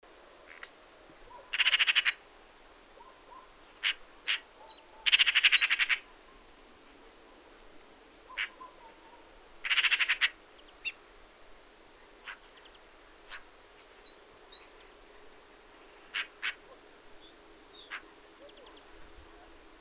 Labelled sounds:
Eurasian Magpie (Pica pica)
- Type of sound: alarm call
- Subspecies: pica
- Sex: male
- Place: Warszawa (near Warsaw), Warszawa, Masovian Voivodeship, Poland
- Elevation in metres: 80
- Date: 2013-02-08 13:00
- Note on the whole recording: aggression on female Green Wood-Pecker